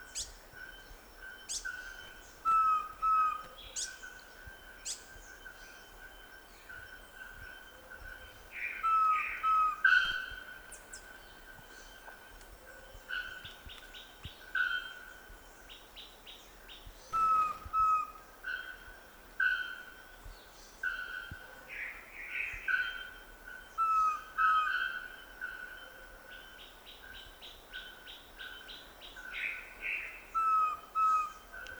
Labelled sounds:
East Brazilian Pygmy Owl (Glaucidium minutissimum)
- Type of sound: call